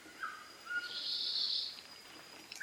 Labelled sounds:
Rufous-bellied Euphonia (Euphonia rufiventris)
- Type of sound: song
- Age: adult
- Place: Sinop, Mato Grosso, Estrada Clotilde, Brazil
- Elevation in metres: 380
- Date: 2022-09-17 7:48
- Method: in the hand